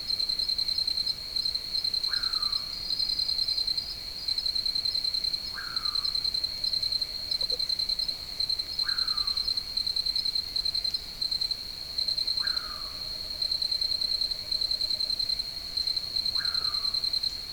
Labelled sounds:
Ocellated Poorwill (Nyctiphrynus ocellatus)
- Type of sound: song